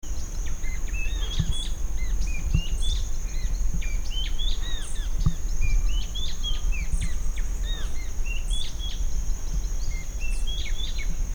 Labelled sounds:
Amazonian Streaked Antwren (Myrmotherula multostriata)
- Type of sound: song
- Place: Ramal Seringal Cachoeira, Xapuri, Acre, Brazil
- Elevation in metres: 260
- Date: 2013-06-23 07:30